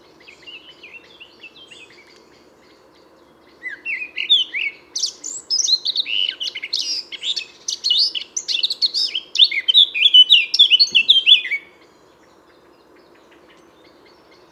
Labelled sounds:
Eurasian Blackcap (Sylvia atricapilla)
- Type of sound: song